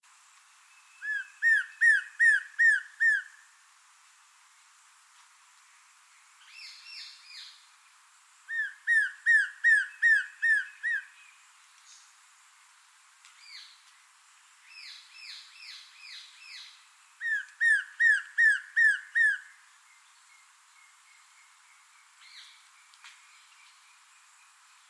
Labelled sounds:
White-bearded Antshrike (Biatas nigropectus)
- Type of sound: song
- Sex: male
- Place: Red Trail, Reserva Ecologica Guapiaçu, RJ, Brazil
- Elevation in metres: 1400
- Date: 2015-10-26 11:20
- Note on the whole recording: Seen perched and singing low-mid levels for several minutes after playback. Bamboo patch of humid submontane evergreen ridgetop forest